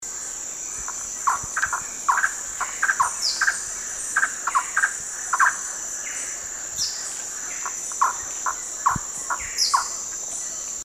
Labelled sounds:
Manu Antbird (Cercomacra manu)
- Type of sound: song
- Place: Manu Wildlife Centre, Madre de Dios, Peru
- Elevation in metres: 250
- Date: 2009-12-02